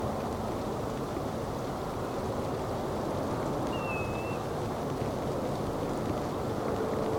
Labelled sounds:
Grey Plover (Pluvialis squatarola)
- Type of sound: Anthropogenic, Rain, nocturnal flight call
- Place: Great Britain (near Shirley), West Midlands, England, United Kingdom
- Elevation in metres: 130
- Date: 2021-05-08 03:00
- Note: Recorded over a suburban garden in the rain. This the second of two calls the bird gave. the other was barely audible due to. distance at 03.04.55 and was followed by this a second clear call at 03.05.35